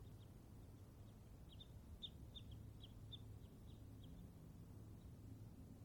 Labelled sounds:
Parrot Crossbill (Loxia pytyopsittacus)
- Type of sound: flight call
- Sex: male
- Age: adult
- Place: Celle (near Südheide), Niedersachsen, Germany
- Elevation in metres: 80
- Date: 2022-10-24 10:24